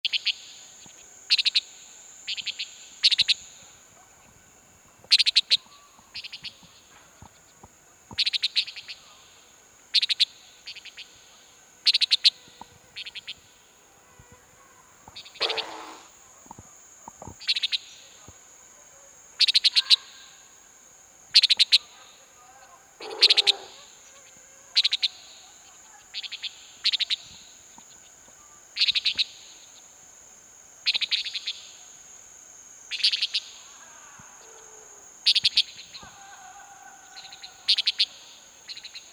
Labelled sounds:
Antillean Nighthawk (Chordeiles gundlachii)
- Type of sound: booming flight, call
- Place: Soplillar, Matanzas, Cuba
- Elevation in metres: 10
- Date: 2015-04-13